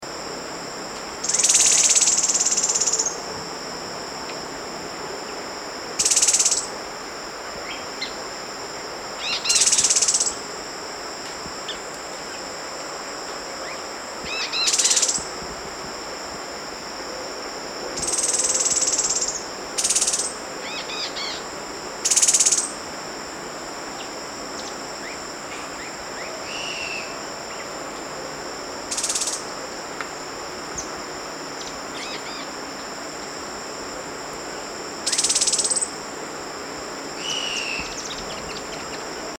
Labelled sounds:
Rufous-backed Stipplethroat (Epinecrophylla haematonota)
- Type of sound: call
- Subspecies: haematonota
- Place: Mâncio Lima, State of Acre, Brazil
- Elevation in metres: 200
- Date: 2019-05-13 07:00